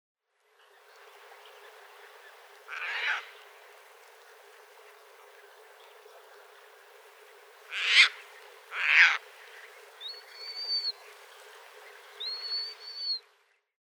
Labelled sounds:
Caspian Tern (Hydroprogne caspia)
- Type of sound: flight call
- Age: juvenile
- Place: Biolab Road, Canaveral National Seashore, Brevard County, Florida, United States
- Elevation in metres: 0
- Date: 2011-12-11 09:40
- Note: presummed from two birds, adult and also juvenile with high-pitched calls